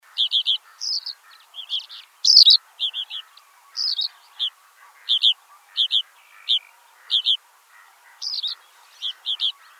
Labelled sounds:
Pink-billed Lark (Spizocorys conirostris)
- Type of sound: song
- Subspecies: conirostris
- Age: adult
- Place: Kopanong Local Municipality (near Groot-Suurfontein), Xhariep, Free State, South Africa
- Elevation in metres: 1400
- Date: 2021-02-01 07:30